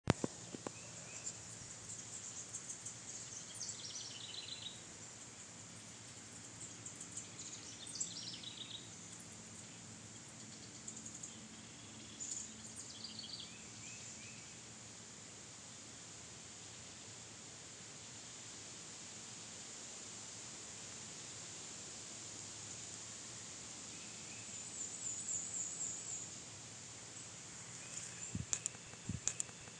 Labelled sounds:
House Wren (Troglodytes aedon)
- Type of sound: begging call, call, song
- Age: juvenile
- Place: Millbury, Worcester, Massachusetts, United States
- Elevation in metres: 180
- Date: 2013-06-09 14:00
- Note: Distant-Natural vocalizations- no playback-Seen in a thick, dense brush with recently fledged juves